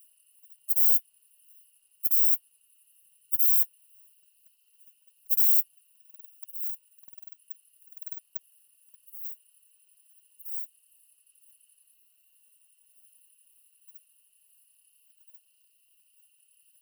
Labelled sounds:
Alpine Saddle-backed Bush-cricket (Ephippiger terrestris)
- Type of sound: calling song
- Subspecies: bormansi
- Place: Arrondissement de Nice (near La Brigue), Alpes-Maritimes, Provence-Alpes-Côte d'Azur, France
- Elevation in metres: 1500
- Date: 2023-08-21 23:00